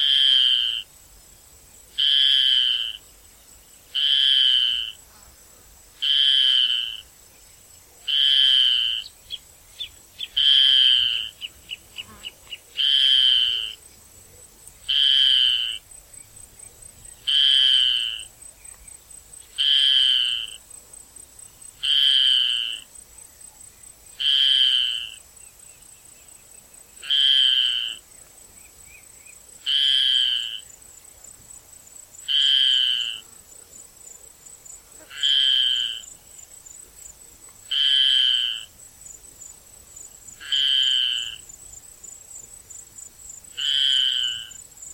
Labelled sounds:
Ocellated Crake (Micropygia schomburgkii)